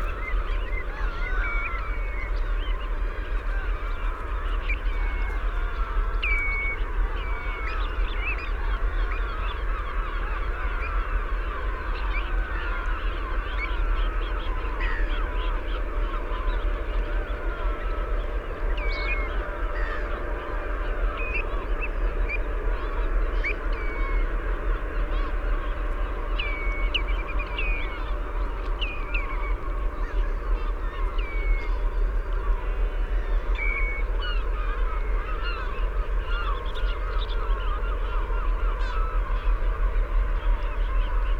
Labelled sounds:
Black-headed Gull (Chroicocephalus ridibundus)
- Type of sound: call